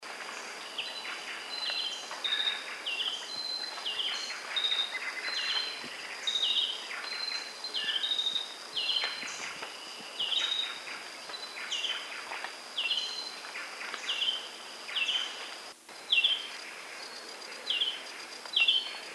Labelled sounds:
Guianan Tyrannulet (Zimmerius acer)
- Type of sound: call, dawn song
- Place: Estação Ecológica de Murici, Murici, Alagoas, Brazil
- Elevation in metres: 580
- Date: 2003-09-24 6:10
- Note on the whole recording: DCB 455-9, natural and after play-back